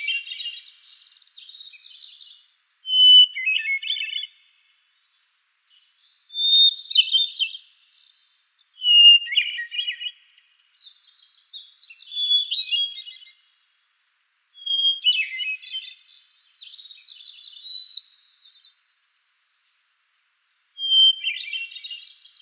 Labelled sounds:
Hermit Thrush (Catharus guttatus)
- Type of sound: song